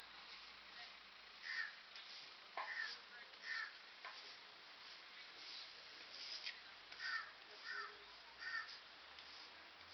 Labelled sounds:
House Crow (Corvus splendens)
- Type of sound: call
- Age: adult
- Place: Ireland (near Cobh), Cork, County Cork, Ireland
- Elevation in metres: 10
- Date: 2010-09-14 09:13
- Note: Sound recording taken from an old video clip recorded by my father (M Cowming Sr.). High pass filter & noise reduction applied to recording in an attempt to isolate the calls from the background interference. This bird constitutes the second Irish record of this species (Jim Wilson), the first being in County Waterford, 1974-1980